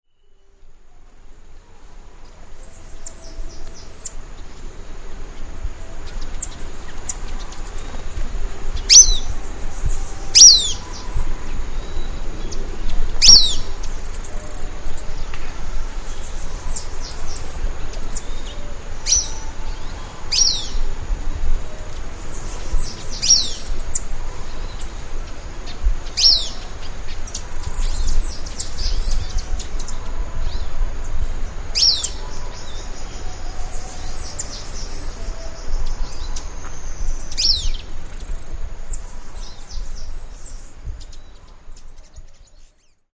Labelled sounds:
Social Flycatcher (Myiozetetes similis)
- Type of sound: call
- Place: Rio do Peixe, Socorro, Sao Paulo state, Brazil
- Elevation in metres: 800
- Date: 2011-05-26 09:00